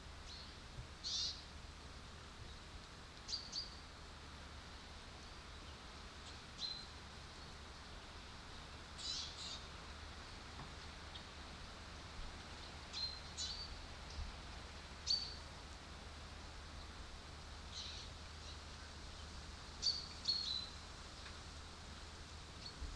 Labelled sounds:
Brambling (Fringilla montifringilla)
- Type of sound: call